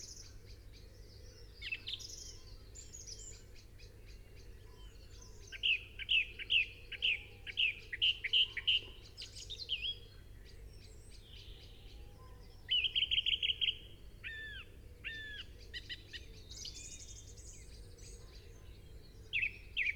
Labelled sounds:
Song Thrush (Turdus philomelos)
- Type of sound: song
- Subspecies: clarkei
- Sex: male
- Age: adult
- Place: Ryedale District (near Helperthorpe), North Yorkshire, England, United Kingdom
- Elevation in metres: 80
- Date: 2020-03-26 05:15
- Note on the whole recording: Song thrush song ... parabolic with dpa 4060s on tripod to MixPre3 ... not filtered ... background noise